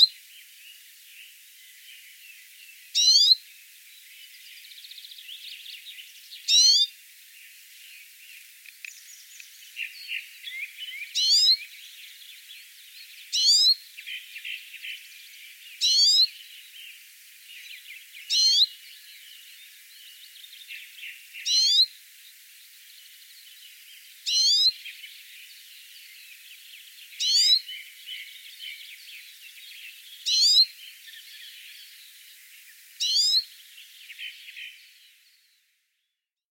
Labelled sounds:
Lesser Redpoll (Acanthis cabaret)
- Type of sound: call